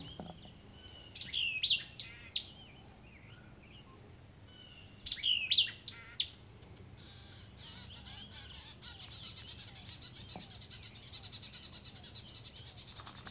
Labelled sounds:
White-eyed Vireo (Vireo griseus)
- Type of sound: song
- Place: 6 (near Converse), De Soto Parish, Louisiana, United States
- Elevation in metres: 90
- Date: 2014-07-01 07:34
- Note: Breeding